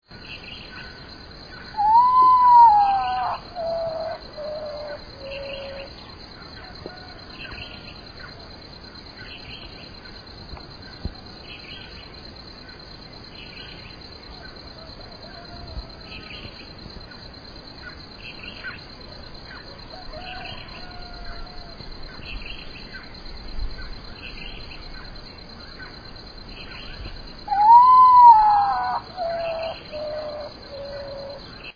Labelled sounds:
Common Potoo (Nyctibius griseus)
- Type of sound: song
- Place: Riacho dos Machados - MG, Brazil
- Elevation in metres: 800
- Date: 2009-09-16 04:35